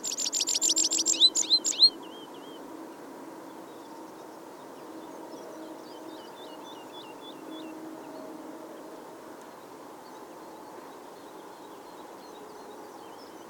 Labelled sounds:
Meadow Pipit (Anthus pratensis)
- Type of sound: song